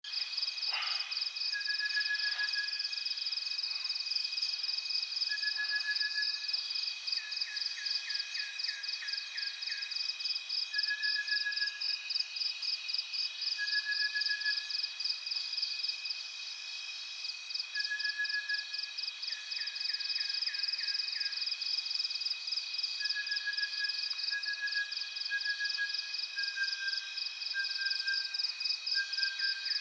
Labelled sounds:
Golden Babbler (Cyanoderma chrysaeum)
- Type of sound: song
- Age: adult
- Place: Bumbun Cegar Anjing, Taman Negara, Jerantut, Pahang, Malaysia
- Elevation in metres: 90
- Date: 2005-03-01 06:34
- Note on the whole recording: whistles begin just when morning begins. Frequences below 2000 Hz, even decreasing